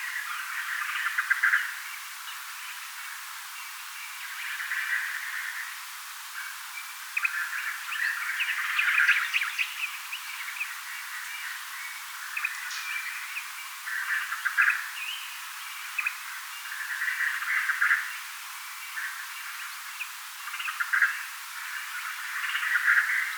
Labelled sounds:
Little Greenbul (Eurillas virens)
- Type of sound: call